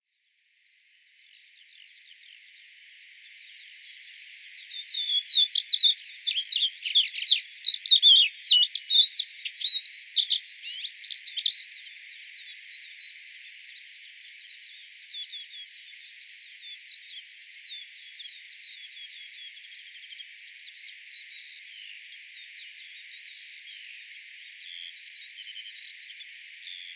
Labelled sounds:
Crested Lark (Galerida cristata)
- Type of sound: song
- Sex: male
- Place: Gmina Jelcz-Laskowice (near Łęg), oławski, Województwo dolnośląskie, Poland
- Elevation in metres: 130
- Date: 2014-05-20 15:30
- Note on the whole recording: Better version of old recording. Low and high pass filter